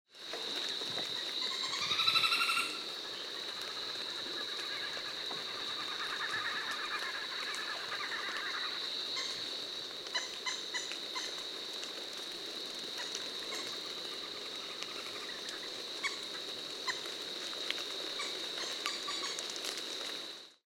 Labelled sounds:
Green Wood Hoopoe (Phoeniculus purpureus)